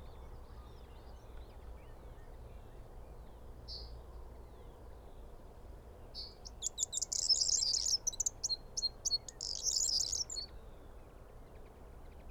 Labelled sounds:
Corn Bunting (Emberiza calandra)